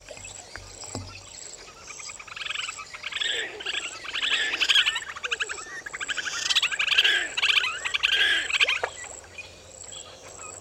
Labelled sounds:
Black Crake (Zapornia flavirostra)
- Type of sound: song
- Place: Hoedspruit, South Africa
- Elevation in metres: 550
- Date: 2020-12-07 06:30